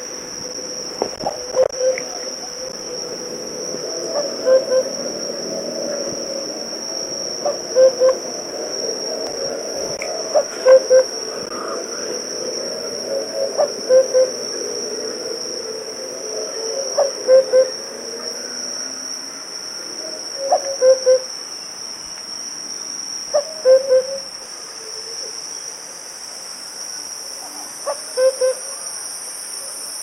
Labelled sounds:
Sunda Cuckoo (Cuculus lepidus)
- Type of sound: song